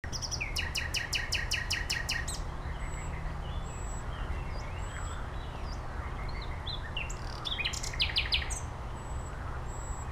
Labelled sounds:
Common Nightingale (Luscinia megarhynchos)
- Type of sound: song
- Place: Simferopol, Ukraine
- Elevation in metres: 260
- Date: 2018-04-17 09:00